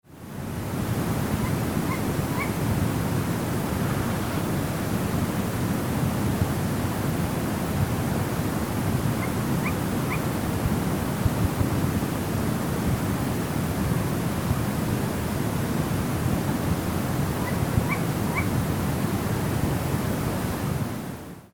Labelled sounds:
Tawny Owl (Strix aluco)
- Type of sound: call
- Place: Hennetved, Denmark
- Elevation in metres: 14
- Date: 1988-05-02
- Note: Tape ref. 2A_34-47